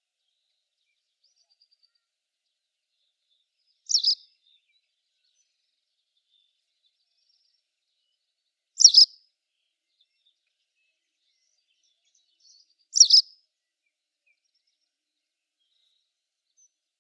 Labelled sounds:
White Wagtail (Motacilla alba)
- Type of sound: call